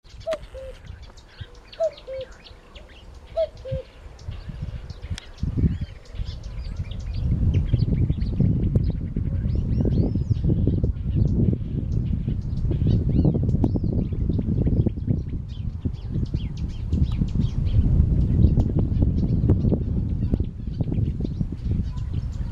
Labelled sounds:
Common Cuckoo (Cuculus canorus)
- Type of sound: song
- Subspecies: canorus
- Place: Toky, Pidvolochys'kyi district, Ternopil's'ka oblast, Ukraine
- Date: 2014-05-26
- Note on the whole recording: a bird on a tree